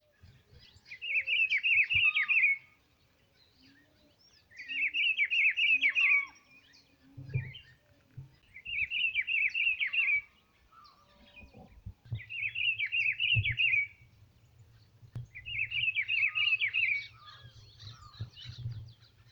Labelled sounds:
Rufous-browed Peppershrike (Cyclarhis gujanensis)
- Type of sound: song
- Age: adult
- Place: Federal Department, Entre Rios, Argentina
- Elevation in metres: 60
- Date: 2019-10-05 08:00